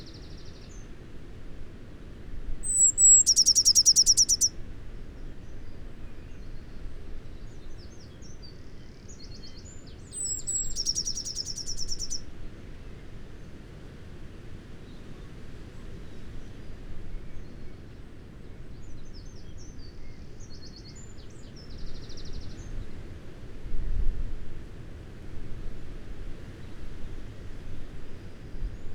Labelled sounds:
Eurasian Blue Tit (Cyanistes caeruleus)
- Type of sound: call
- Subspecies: obscurus
- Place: Ryedale District (near West Lutton), North Yorkshire, England, United Kingdom
- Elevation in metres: 120
- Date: 2024-04-11 05:39